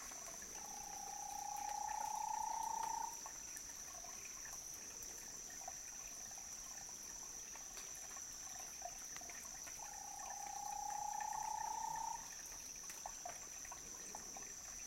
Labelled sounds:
Bahia Tapaculo (Eleoscytalopus psychopompus)
- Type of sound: song
- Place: Reserva Agua Boa, Ubaitaba, Bahia, Brazil
- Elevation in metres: 110
- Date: 2012-07-13 07:48